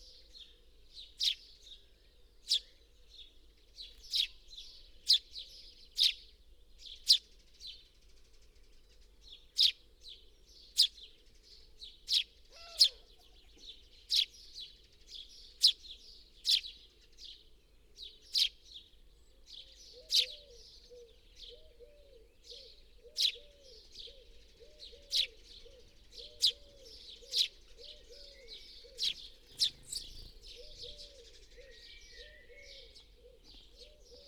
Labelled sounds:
Eurasian Tree Sparrow (Passer montanus)
- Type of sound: call